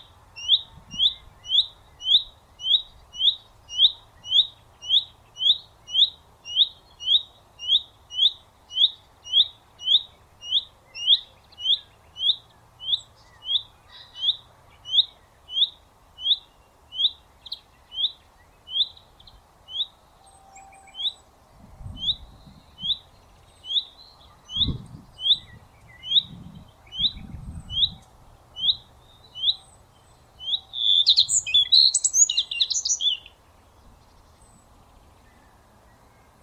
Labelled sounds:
Common Redstart (Phoenicurus phoenicurus)